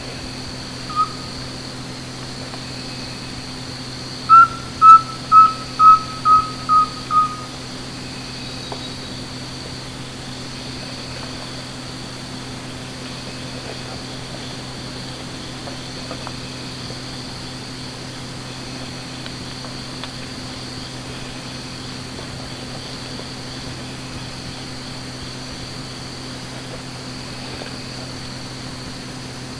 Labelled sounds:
Rusty-belted Tapaculo (Liosceles thoracicus)
- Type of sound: song
- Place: La Selva Lodge, Sucumbios/Napo, Ecuador
- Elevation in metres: 230
- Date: 1991-02-12
- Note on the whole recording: Response to whistles